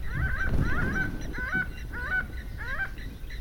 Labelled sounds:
Augur Buzzard (Buteo augur)
- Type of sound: call
- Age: juvenile
- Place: Lake Nakuru National Park, Kenya
- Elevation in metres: 1800
- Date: 2018-03-18 10:30